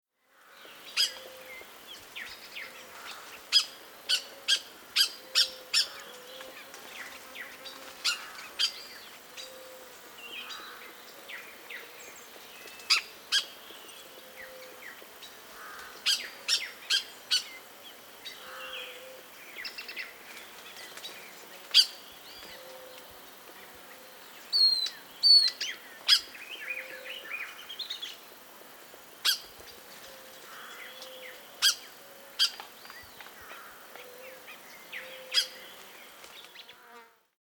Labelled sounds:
Yellow Oriole (Icterus nigrogularis)
- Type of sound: alarm call
- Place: awala-Yalimapo, digue, French Guiana
- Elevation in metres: 1
- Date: 2010-08-07